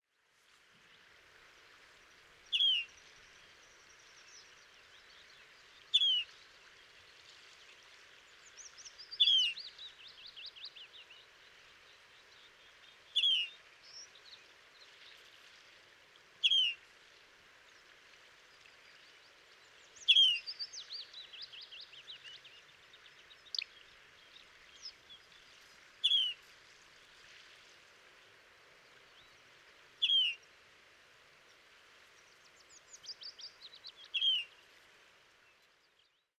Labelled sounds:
Lapland Longspur (Calcarius lapponicus)
- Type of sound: call
- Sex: male
- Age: adult
- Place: Marsevaggie Valley, Sorsele Municipality, Västerbottens län, Sweden
- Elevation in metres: 850
- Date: 2021-06-19 04:26
- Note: recorded on a permitted survey